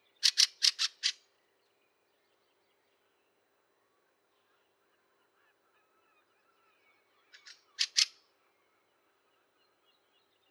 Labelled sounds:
Fieldfare (Turdus pilaris)
- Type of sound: call